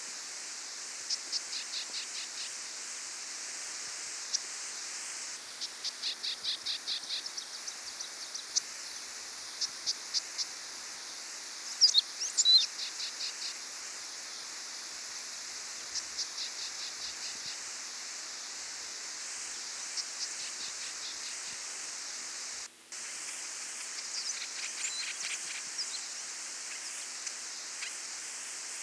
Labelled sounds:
Lesser Grass Finch (Emberizoides ypiranganus)
- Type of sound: song
- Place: Cambará do Sul, Rio Grande do Sul, Brazil
- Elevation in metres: 1075
- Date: 1997-05-03 7:51
- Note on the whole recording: DCB 164-17a, natural and after play-back